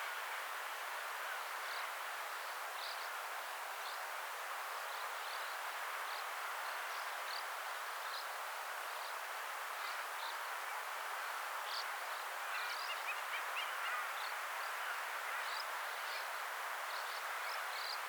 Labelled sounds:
Chilean Swallow (Tachycineta leucopyga)
- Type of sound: call